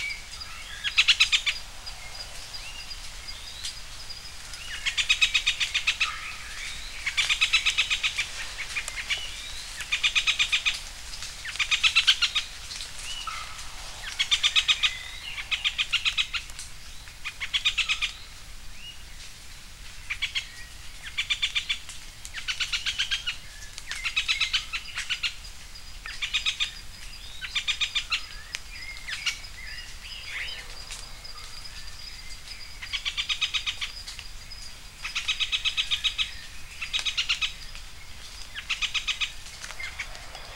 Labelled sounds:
Black-capped Antwren (Herpsilochmus atricapillus)
- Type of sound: call